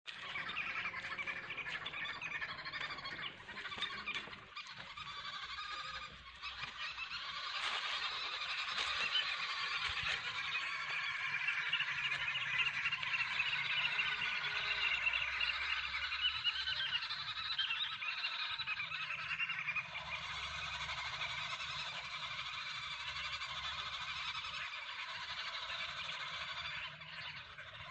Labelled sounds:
Green Wood Hoopoe (Phoeniculus purpureus)
- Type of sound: call
- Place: Mandegee farm, oloitoktok, Kenya
- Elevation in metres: 1500
- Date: 2020-08-12 9:17